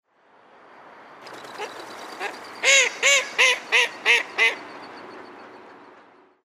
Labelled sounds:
Pacific Black Duck (Anas superciliosa)
- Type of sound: call, flight call
- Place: Cairns, Queensland, Australia
- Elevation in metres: 0
- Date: 2015-08-11 08:00